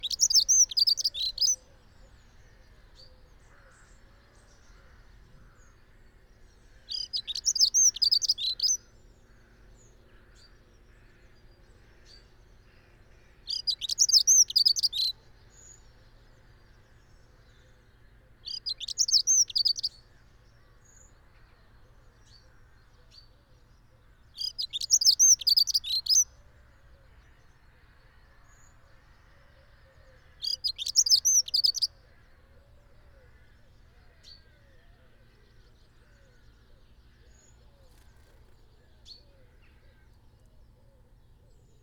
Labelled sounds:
Dunnock (Prunella modularis)
- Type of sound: song
- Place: Ryedale District (near Helperthorpe), North Yorkshire, England, United Kingdom
- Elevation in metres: 80
- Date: 2018-02-04 07:48
- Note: Dunnock song ... not filtered ... parabolic ... background noise ...+